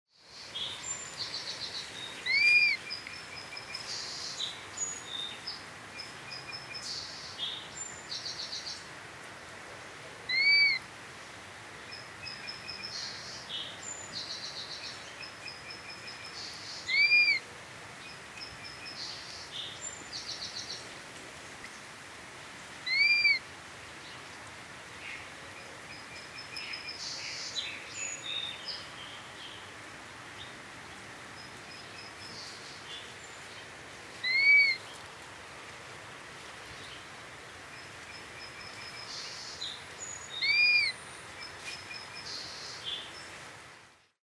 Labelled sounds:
Dusky-capped Flycatcher (Myiarchus tuberculifer)
- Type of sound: call
- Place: San Diego Botanical Gardens (near Encinitas), San Diego County, California, United States
- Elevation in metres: 80
- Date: 2017-01-14 09:43